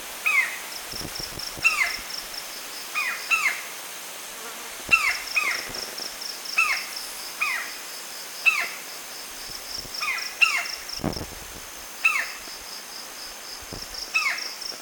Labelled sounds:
White-bellied Woodpecker (Dryocopus javensis)
- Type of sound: song
- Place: Riau Archipelago (coordinates not specific), Indonesia
- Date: 2020-01-24 06:44
- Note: A pair calling